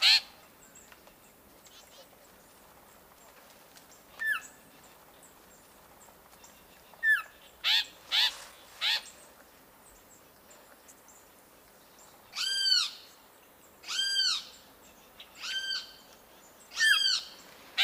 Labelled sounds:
Audubon's Oriole (Icterus graduacauda)
- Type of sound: call